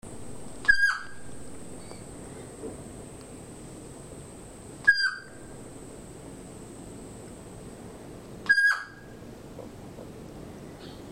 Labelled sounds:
Hornbill Friarbird (Philemon yorki)
- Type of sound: call
- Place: Cassowary House, Kuranda, Queensland, Australia
- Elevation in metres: 360
- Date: 2013-03-17 11:30
- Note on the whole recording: Adult sat by feeder and calling